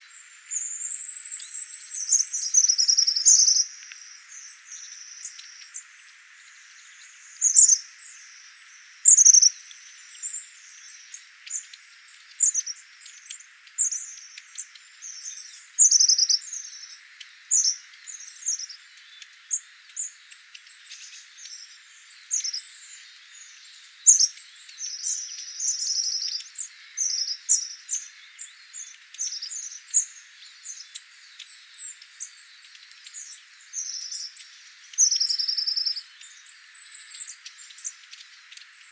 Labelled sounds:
Long-tailed Tit (Aegithalos caudatus)
- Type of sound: alarm call
- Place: Augsburg, Siebentischwald, east Siebenbrunner Quellflur, Germany
- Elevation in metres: 500
- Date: 2014-10-15 08:30
- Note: while feeeding -- in mixed forest